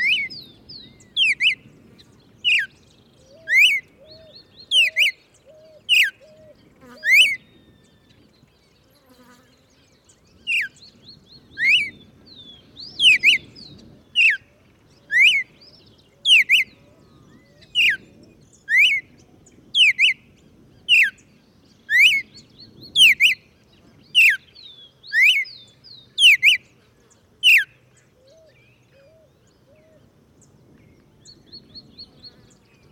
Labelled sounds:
Red-crested Cardinal (Paroaria coronata)
- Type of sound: song